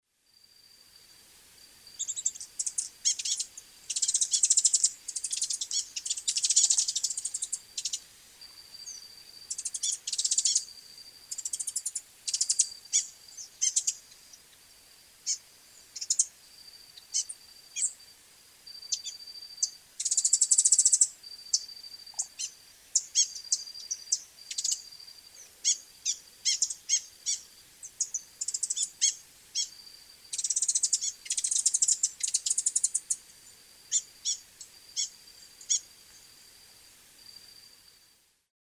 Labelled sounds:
Guira Tanager (Hemithraupis guira)
- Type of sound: song
- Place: Serrania de Acambuco, Tartagal, Salta, Argentina
- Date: 2005-03-24